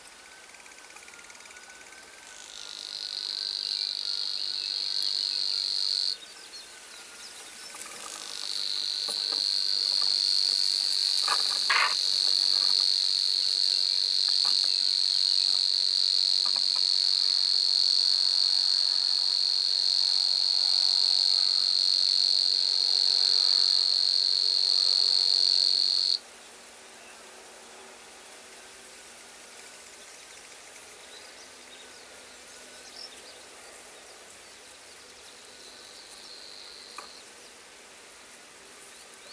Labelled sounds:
Savi's Warbler (Locustella luscinioides)